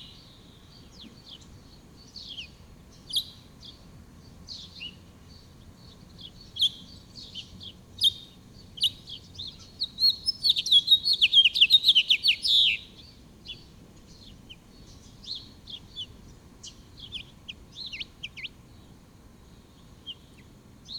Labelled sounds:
House Finch (Haemorhous mexicanus)
- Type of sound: song